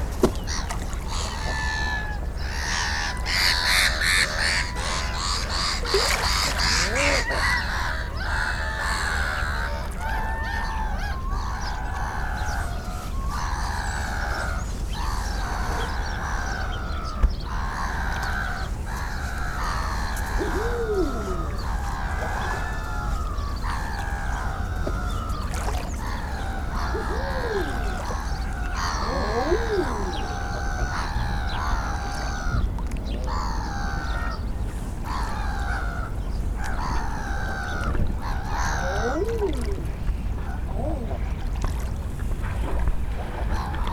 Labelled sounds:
Common Eider (Somateria mollissima)
- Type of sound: call